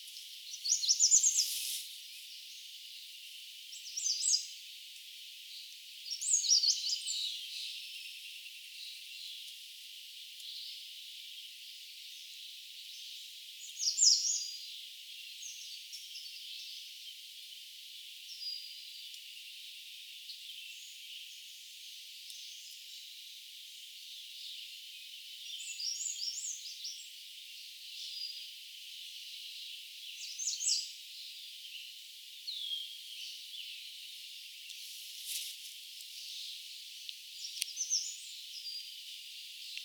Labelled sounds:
American Redstart (Setophaga ruticilla)
- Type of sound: song